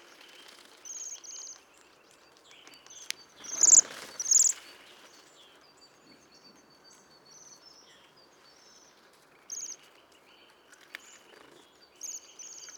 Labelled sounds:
Bohemian Waxwing (Bombycilla garrulus)
- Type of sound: call